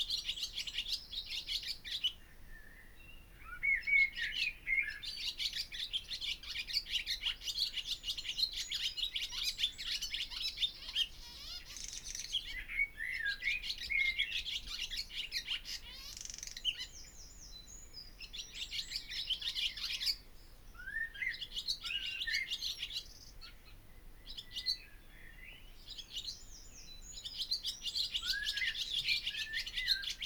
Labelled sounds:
Barn Swallow (Hirundo rustica)
- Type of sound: song